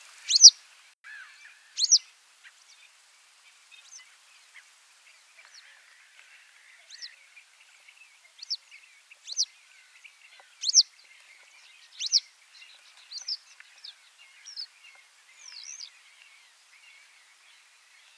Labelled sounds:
Western Yellow Wagtail (Motacilla flava)
- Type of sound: call, flight call
- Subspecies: iberiae
- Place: Lansargues, Hérault, Occitanie, France
- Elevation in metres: 0
- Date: 2017-05-26 09:00